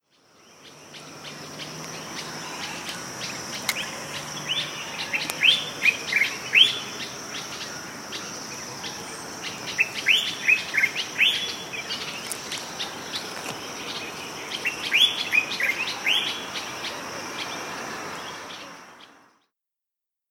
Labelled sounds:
Common Bulbul (Pycnonotus barbatus)
- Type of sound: song
- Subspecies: inornatus
- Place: University of Ghana campus, Accra, Ghana
- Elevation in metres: 70
- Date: 2021-11-23 05:40